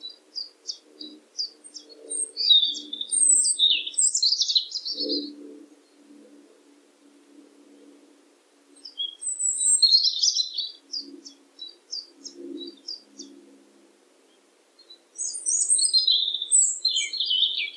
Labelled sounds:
European Robin (Erithacus rubecula)
- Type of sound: song